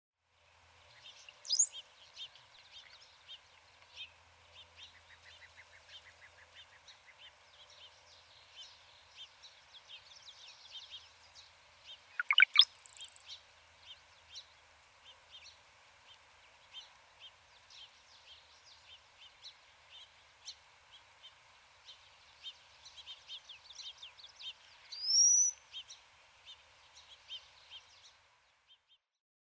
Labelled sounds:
Brown-headed Cowbird (Molothrus ater)
- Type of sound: call, song
- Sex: male
- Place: Tijuana Slough NWR, trail from south end of 5th street, Imperial Beach, California, United States
- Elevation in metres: 0
- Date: 2011-06-11 11:06